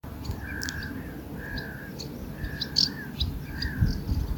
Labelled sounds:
Common House Martin (Delichon urbicum)
- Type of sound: flight call
- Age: adult
- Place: Les marais salants (near Porto-Vecchio), Corse-du-Sud, Corsica, France
- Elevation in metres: 0
- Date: 2023-05-19 00:00